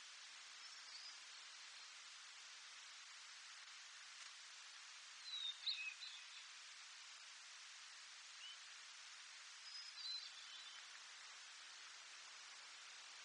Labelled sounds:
Hermit Thrush (Catharus guttatus)
- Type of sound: song